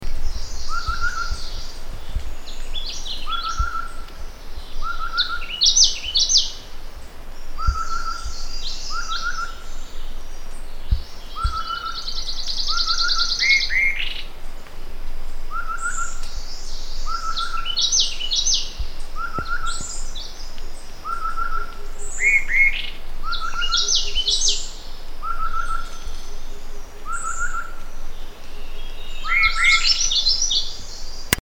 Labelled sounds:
Streak-breasted Scimitar Babbler (Pomatorhinus ruficollis)
- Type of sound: song
- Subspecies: styani
- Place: Foping Nature Reserve, Qinling Mountains, Shaanxi, China
- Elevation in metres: 1550
- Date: 2012-05-20 10:50
- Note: duetting by two birds on this track. Some of the same birds as on XC110213